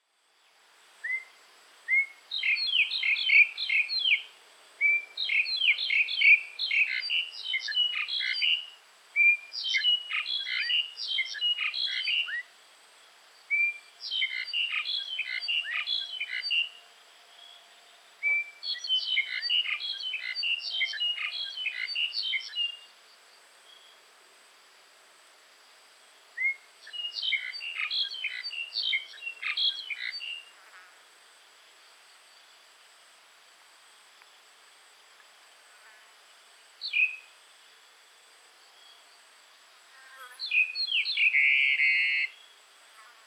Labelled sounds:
Black-collared Starling (Gracupica nigricollis)
- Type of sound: call, song
- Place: Pha Pong, Bolikhamsai, Laos
- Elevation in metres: 150
- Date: 2023-09-03 17:30
- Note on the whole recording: Two birds singing/calling while perched